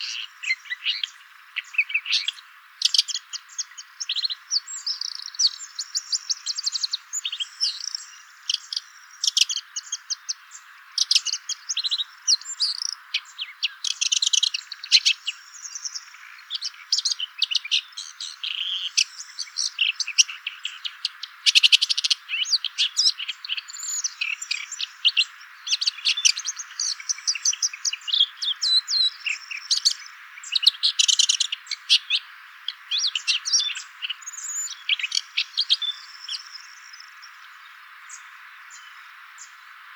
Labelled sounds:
Red-backed Shrike (Lanius collurio)
- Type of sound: song